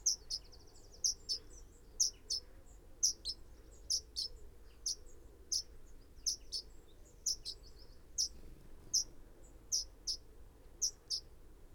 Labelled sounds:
Yellowhammer (Emberiza citrinella)
- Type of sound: call